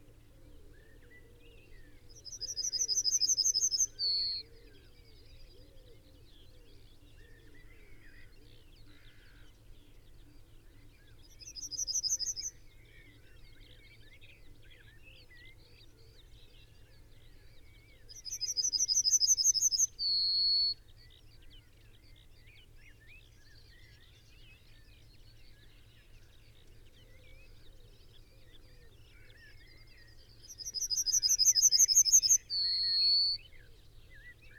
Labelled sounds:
Yellowhammer (Emberiza citrinella)
- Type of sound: song